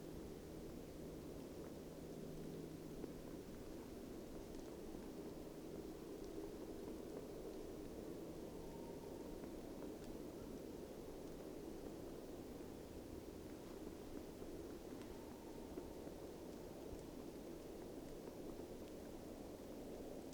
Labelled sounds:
Great Grey Owl (Strix nebulosa)
- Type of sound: song